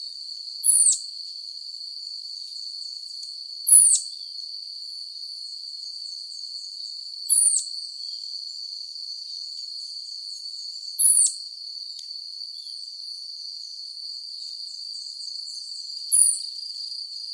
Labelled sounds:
Golden Tanager (Tangara arthus)
- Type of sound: call
- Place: RNA Arrierito Antioqueño, Anorí, Antioquia, Colombia
- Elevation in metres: 1800
- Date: 2017-01-04 06:30